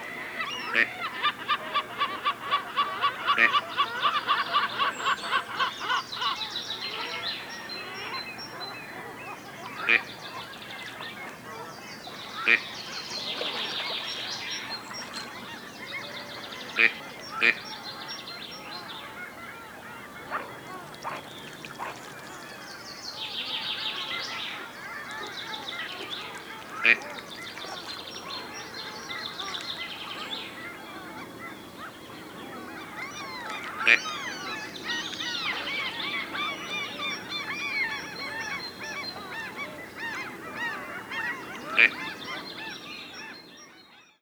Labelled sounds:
Gadwall (Mareca strepera)
- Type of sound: call